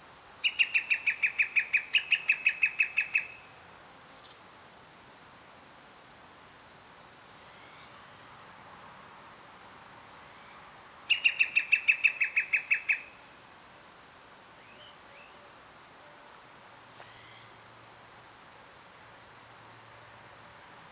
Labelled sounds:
Iberian Green Woodpecker (Picus sharpei)